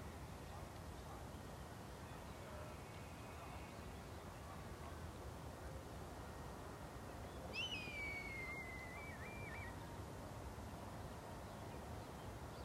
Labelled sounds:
Red Kite (Milvus milvus)